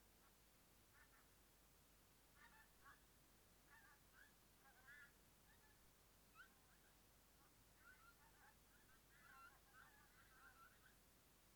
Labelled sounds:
Pink-footed Goose (Anser brachyrhynchus)
- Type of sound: nocturnal flight call